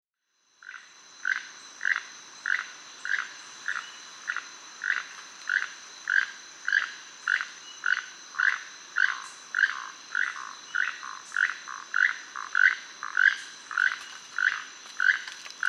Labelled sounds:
Keel-billed Toucan (Ramphastos sulfuratus)
- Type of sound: song
- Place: Las Heliconias Lodge, Alajuela, Costa Rica
- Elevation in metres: 800
- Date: 2010-03-24 17:05